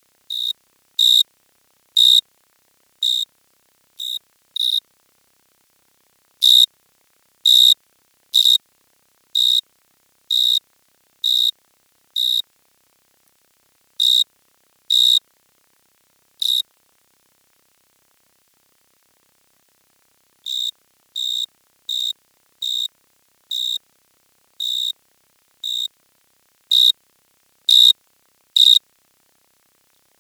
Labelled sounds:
Tree Cricket (Oecanthus pellucens)
- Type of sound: calling song